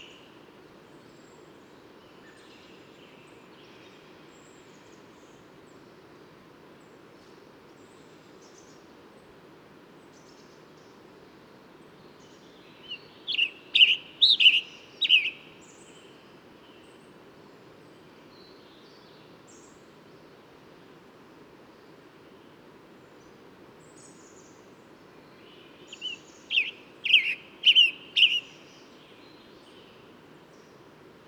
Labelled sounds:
Western Tanager (Piranga ludoviciana)
- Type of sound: song